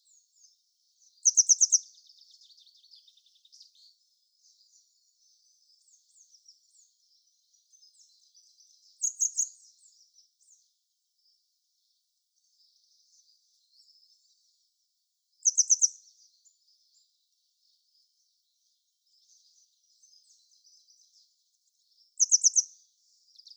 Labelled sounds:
Grey Wagtail (Motacilla cinerea)
- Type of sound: song
- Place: Arrondissement du Blanc (near Mézières-en-Brenne), Indre, Centre-Val de Loire, site de Bellebouche, France
- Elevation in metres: 110
- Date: 2021-06-16 06:30